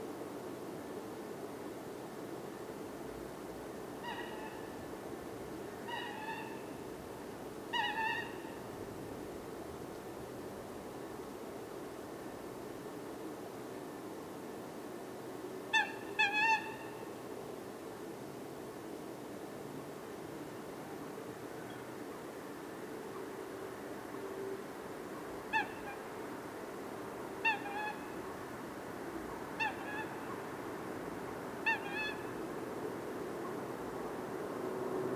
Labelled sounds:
Eurasian Coot (Fulica atra)
- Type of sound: call, flight call, nocturnal flight call
- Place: Great Britain (near Scopwick), Lincolnshire, England, United Kingdom
- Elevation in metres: 20
- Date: 2021-02-08 18:44
- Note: Recorder runs all night in garden in rural Lincolnshire - no modification to recording